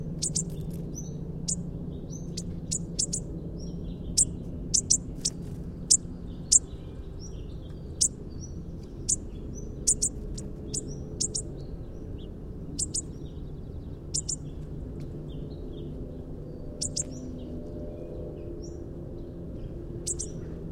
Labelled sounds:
American Bushtit (Psaltriparus minimus)
- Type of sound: call
- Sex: male
- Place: Lomas de Bezares Miguel Hidalgo Mexico city, Mexico
- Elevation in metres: 2500
- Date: 2016-05-01 07:30
- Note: wildtronics Black-eared